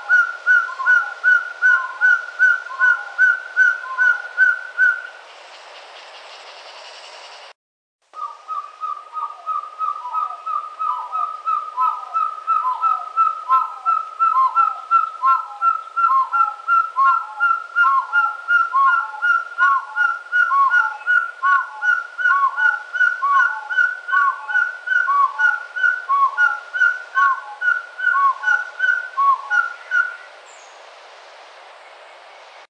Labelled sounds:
Red-breasted Partridge (Arborophila hyperythra)
- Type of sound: song